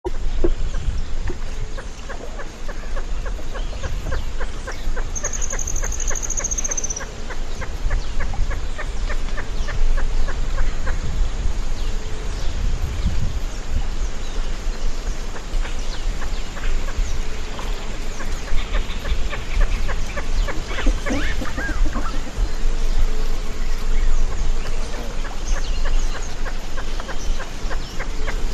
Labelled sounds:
Azure Gallinule (Porphyrio flavirostris)
- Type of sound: song
- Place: Parque Estadual do Cantão, Caseara, Tocantins, Brazil
- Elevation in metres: 170
- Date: 2006-02-12 10:00
- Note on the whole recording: In bank right of Araguaia River. In swamp area with grasses tall!